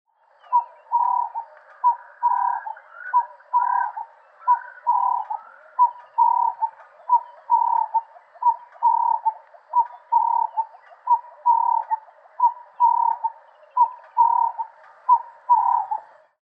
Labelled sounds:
Ring-necked Dove (Streptopelia capicola)
- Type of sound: song
- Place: Punda Maria area, Kruger National Park, Limpopo, South Africa
- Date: 2013-02-08 07:00